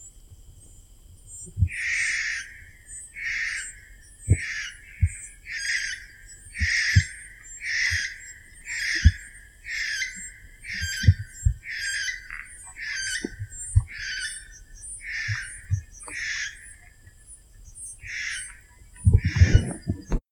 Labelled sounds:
Minahassa Masked Owl (Tyto inexspectata)
- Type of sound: call
- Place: Bontoa, Kabupaten Maros, Sulawesi Selatan, Indonesia
- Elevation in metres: 10
- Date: 2017-03-24 18:30
- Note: Noise Reduction/Amplify filters applied